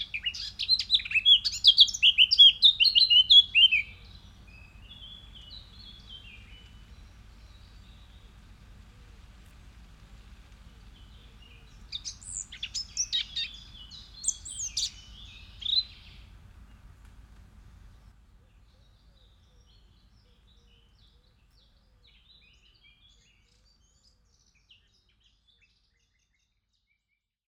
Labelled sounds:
Eurasian Blackcap (Sylvia atricapilla)
- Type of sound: song